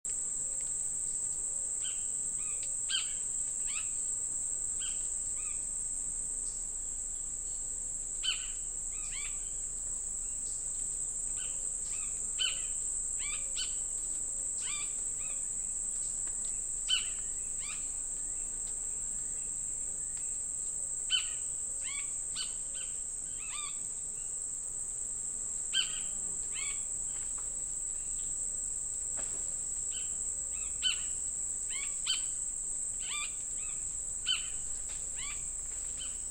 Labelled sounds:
Plain-crowned Spinetail (Synallaxis gujanensis)
- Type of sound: song
- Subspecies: gujanensis
- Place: Inírida, Guainía, Colombia
- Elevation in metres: 90
- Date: 2017-02-14 10:00
- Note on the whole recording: Pair of birds in tangled scrub understorey of forest strip along the caño. Subspecies ID assumed on basis of location, although nominate race is not usually listed as occurring in Colombia. Race columbiana supposedly has rather whiter underparts, as well, which these birds did not appear to show